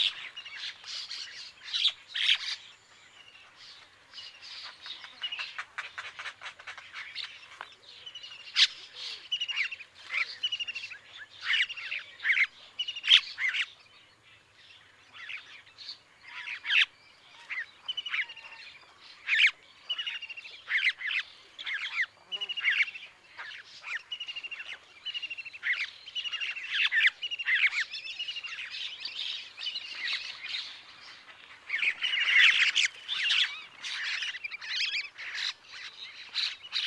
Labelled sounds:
Bank Myna (Acridotheres ginginianus)
- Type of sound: call